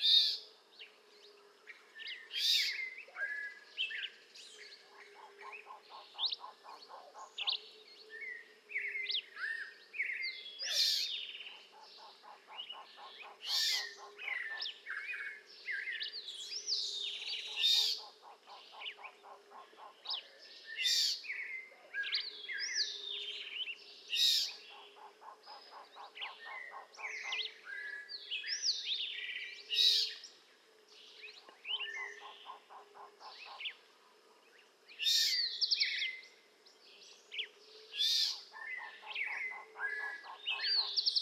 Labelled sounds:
Rufous-backed Thrush (Turdus rufopalliatus)
- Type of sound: song